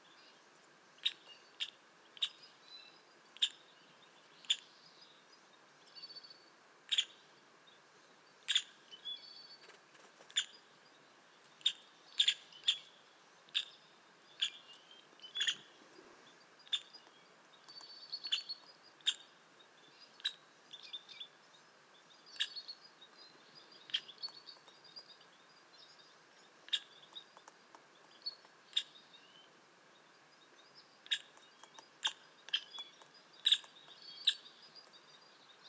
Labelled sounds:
Nuttall's Woodpecker (Dryobates nuttallii)
- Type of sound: call